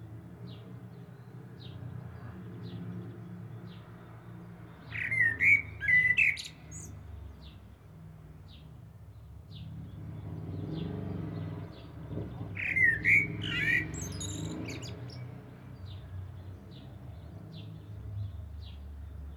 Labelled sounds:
Common Blackbird (Turdus merula)
- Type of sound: song